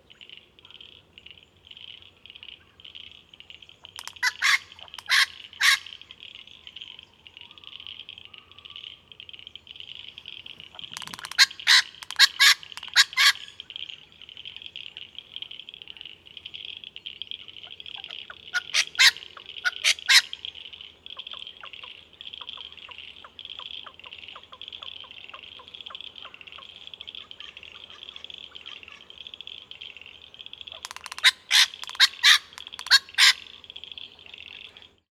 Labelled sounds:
Little Wattlebird (Anthochaera chrysoptera)
- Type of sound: song